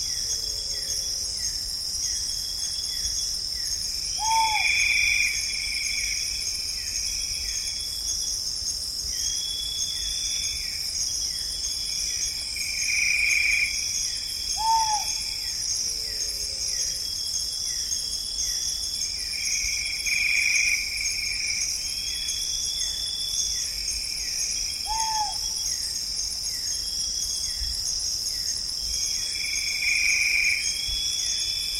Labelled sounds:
Reddish Scops Owl (Otus rufescens)
- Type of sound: song